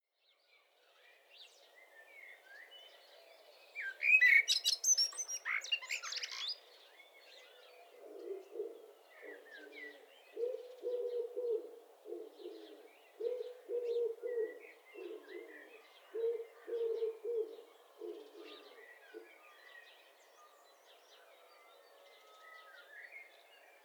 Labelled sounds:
Common Blackbird (Turdus merula)
- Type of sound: song
- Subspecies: merula
- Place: Hochdorf / Enz, Baden-Württemberg, Germany
- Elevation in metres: 360
- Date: 2022-03-20 07:08